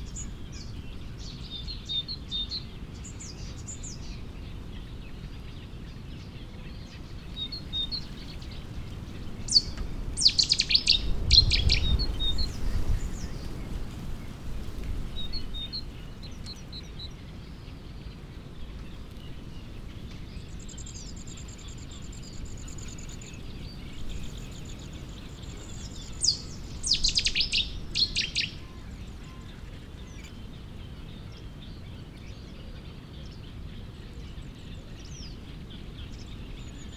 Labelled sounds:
Cetti's Warbler (Cettia cetti)
- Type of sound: song